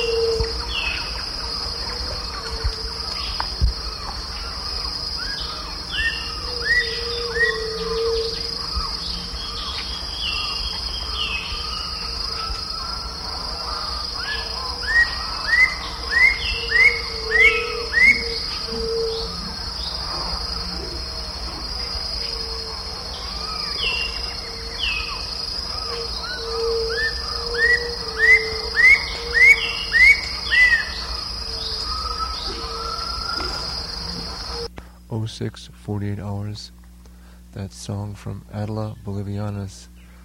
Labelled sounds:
White-eyed Attila (Attila bolivianus)
- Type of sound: song